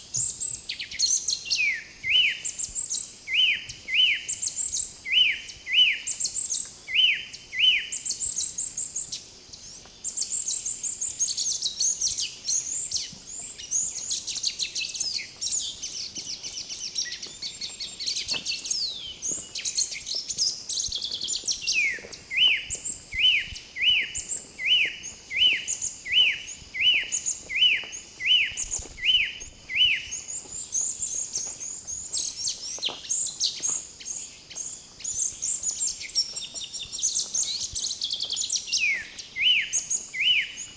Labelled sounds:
Ochre-breasted Tanager (Chlorothraupis stolzmanni)
- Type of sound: song